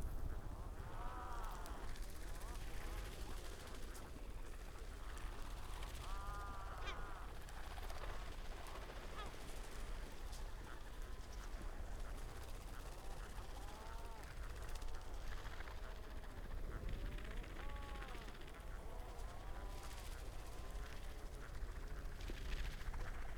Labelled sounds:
Atlantic Puffin (Fratercula arctica)
- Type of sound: call